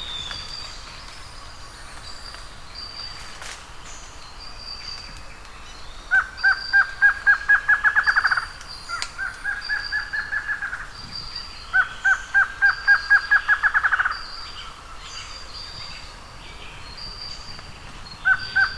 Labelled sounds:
Sooretama Slaty Antshrike (Thamnophilus ambiguus)
- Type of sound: song